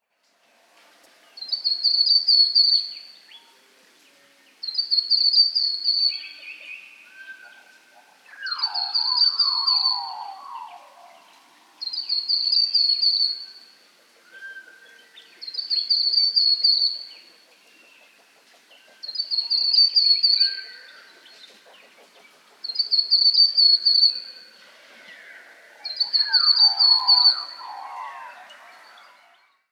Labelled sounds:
Scarlet Robin (Petroica boodang)
- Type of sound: song
- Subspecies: campbelli
- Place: Old Mill Dam, Dryandra Woodland, Western Australia, Australia
- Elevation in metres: 320
- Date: 2017-07-25 06:00